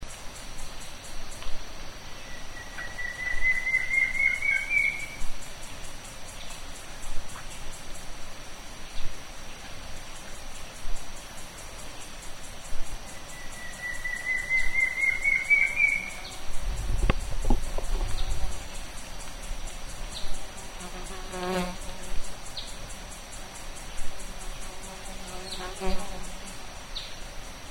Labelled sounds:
Speckle-breasted Antpitta (Cryptopezus nattereri)
- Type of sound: song
- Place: Entrada a Gendarmeria (Ruta 2 c. Km35), area PP Mocona, Guarani, El Soberbio, Misiones, Argentina
- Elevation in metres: 170
- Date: 2012-12-28 13:00